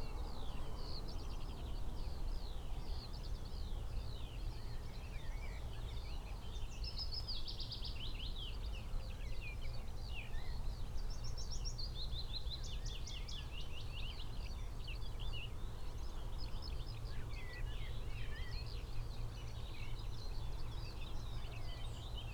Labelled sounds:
Eurasian Blackcap (Sylvia atricapilla)
- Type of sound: song